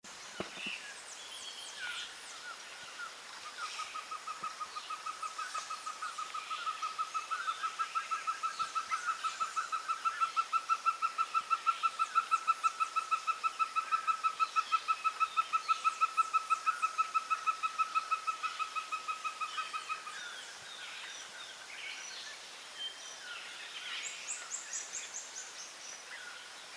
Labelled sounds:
Pacific Pygmy Owl (Glaucidium peruanum)
- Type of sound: song
- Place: Colibri Trail, Rio Ayampe Reserve, Manabí Province, Ecuador
- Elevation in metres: 30
- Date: 2017-12-12 09:30
- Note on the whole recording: Originally a mystery recording that I thought was some kind of Trogon. IDed by the community as Pacific Pygmy-Owl. It was about 40ft up in canopy of tropical dry forest